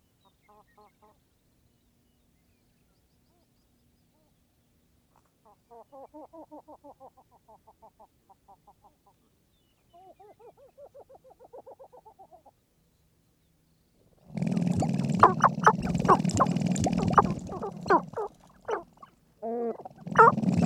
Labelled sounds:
Sharp-tailed Grouse (Tympanuchus phasianellus)
- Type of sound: song